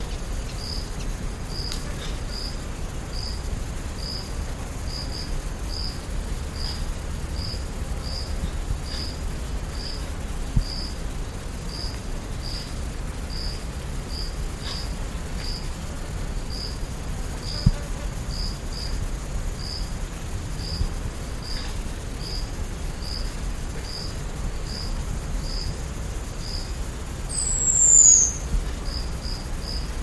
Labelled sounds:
Hume's Leaf Warbler (Phylloscopus humei)
- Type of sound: alarm call, song
- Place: Hong Kong, China
- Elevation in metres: 200
- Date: 2020-11-08 13:00